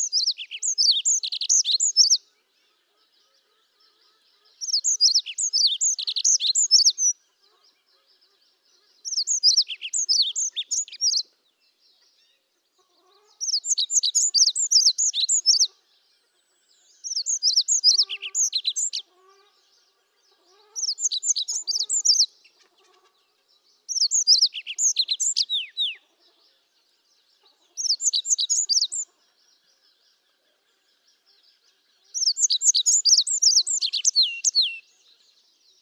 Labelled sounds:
Olive-backed Pipit (Anthus hodgsoni)